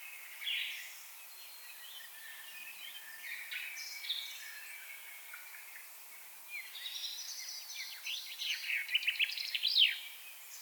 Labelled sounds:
Black Woodpecker (Dryocopus martius)